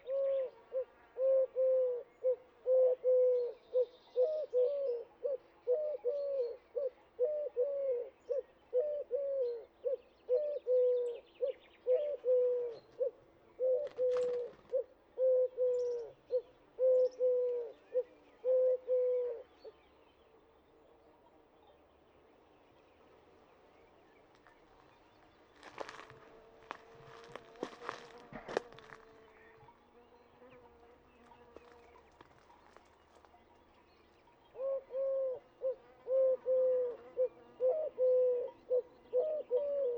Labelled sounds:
Eurasian Collared Dove (Streptopelia decaocto)
- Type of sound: song